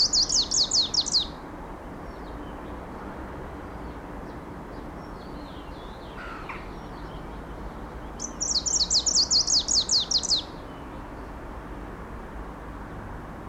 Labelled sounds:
Greenish Warbler (Phylloscopus trochiloides)
- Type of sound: song